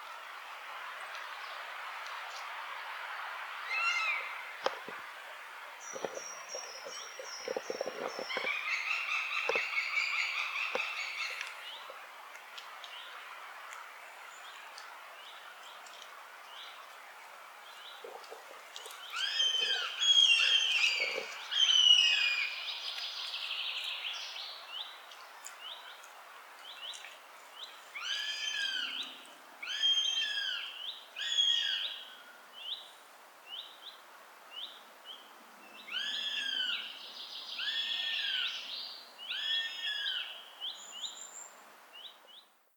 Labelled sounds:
Northern Goshawk (Accipiter gentilis)